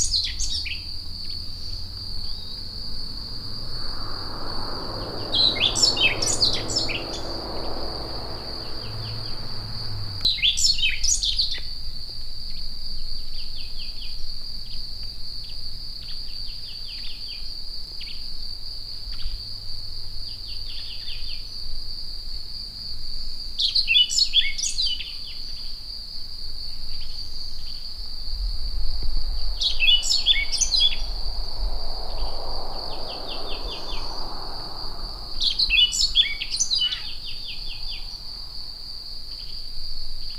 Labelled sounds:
Orange-billed Nightingale-Thrush (Catharus aurantiirostris)